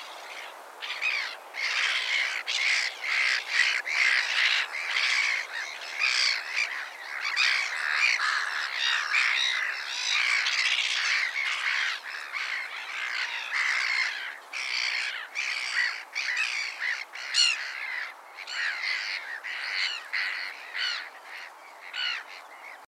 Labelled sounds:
Black-headed Gull (Chroicocephalus ridibundus)